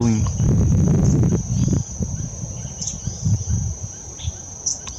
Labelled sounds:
Arctic Warbler (Phylloscopus borealis)
- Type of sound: call
- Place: Taiwan, Taichung City
- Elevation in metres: 300
- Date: 2020-10-01 08:53